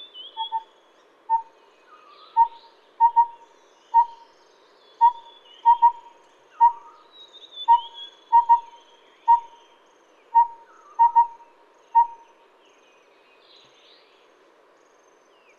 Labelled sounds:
Collared Owlet (Taenioptynx brodiei)
- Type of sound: song